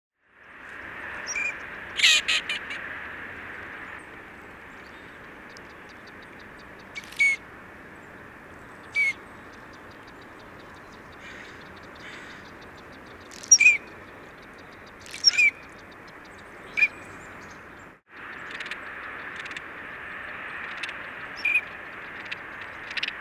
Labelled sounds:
Green-winged Teal (Anas carolinensis)
- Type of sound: call
- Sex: female, male
- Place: Juanita Bay Park, King County, WA, United States
- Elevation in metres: 8
- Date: 2010-01-24 9:45
- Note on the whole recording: Unfortunately heavy traffic noise tainted this recording enough that some of the lower portion of the female's harsh calls were filtered